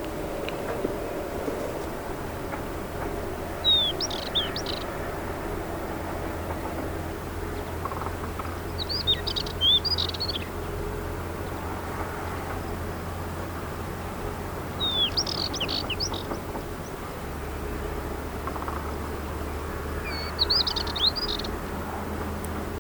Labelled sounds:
Spectacled Warbler (Curruca conspicillata)
- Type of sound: song